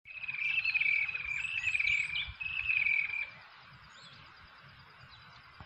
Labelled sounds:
Striped Kingfisher (Halcyon chelicuti)
- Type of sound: song
- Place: Mandegee farm, oloitoktok, Kenya
- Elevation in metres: 1500
- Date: 2021-11-28 9:07